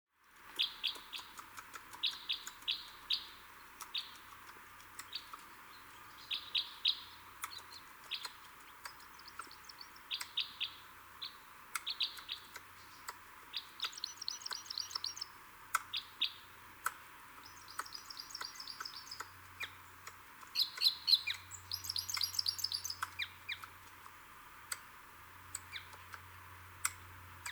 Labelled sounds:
Red Crossbill (Loxia curvirostra)
- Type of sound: call, subsong
- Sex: male
- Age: adult
- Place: Stange, Hedmark, Norway
- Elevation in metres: 150
- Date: 2020-03-12 11:07